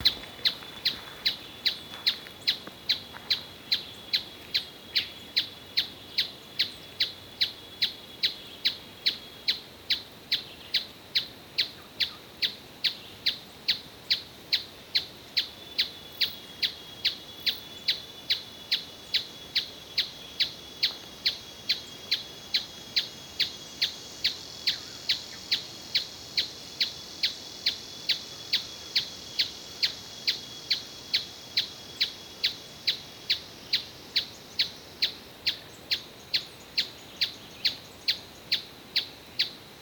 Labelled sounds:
Rock Tapaculo (Scytalopus petrophilus)
- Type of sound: song
- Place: Delfim Moreira, State of Minas Gerais, Brazil
- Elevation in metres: 1300
- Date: 2023-11-05 09:30